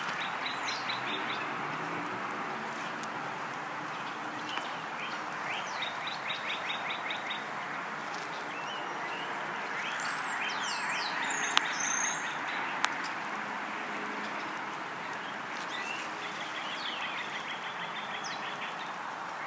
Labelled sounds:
Northern Cardinal (Cardinalis cardinalis)
- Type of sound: song
- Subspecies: cardinalis
- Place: Yard, Croton, New York, United States
- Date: 2016-02-21 09:00